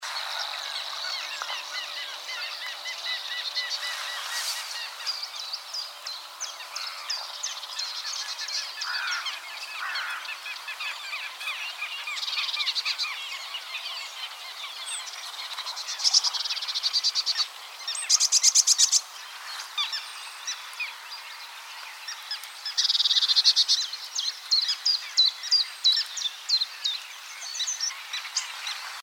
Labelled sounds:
Little Gull (Hydrocoloeus minutus)
- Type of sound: flight call
- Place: Oder River, Police, Western Pomerania, Poland
- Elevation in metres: 0
- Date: 2022-05-02 11:30